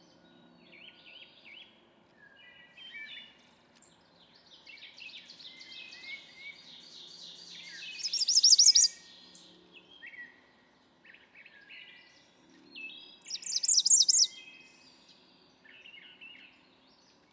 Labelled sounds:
American Redstart (Setophaga ruticilla)
- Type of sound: song